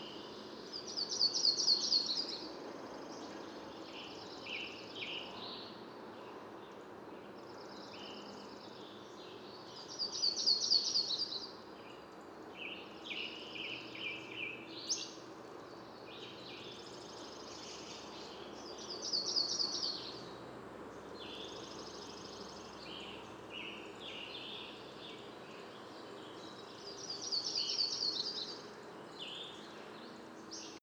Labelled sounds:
Myrtle Warbler (Setophaga coronata)
- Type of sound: song